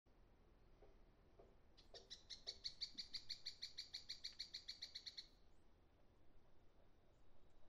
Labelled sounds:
Buff-browed Foliage-gleaner (Syndactyla rufosuperciliata)
- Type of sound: song
- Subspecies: oleaginea
- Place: Bosque Siberia, Santa Cruz, Bolivia
- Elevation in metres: 2600
- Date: 2016-09-09 11:30